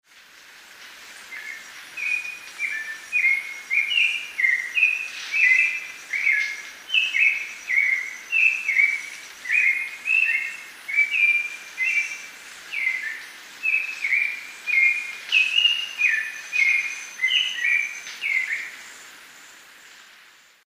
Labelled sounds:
Pale-vented Thrush (Turdus obsoletus)
- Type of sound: song
- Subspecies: parambanus
- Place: Esmeraldas: El Placer, Ecuador
- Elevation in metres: 670